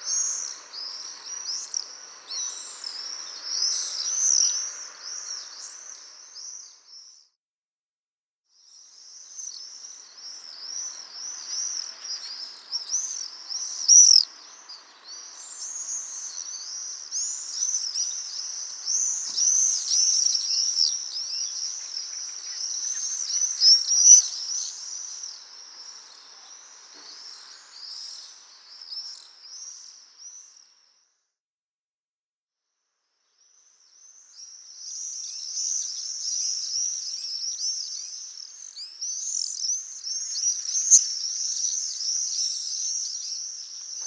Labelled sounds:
Common Swift (Apus apus)
- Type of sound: flight call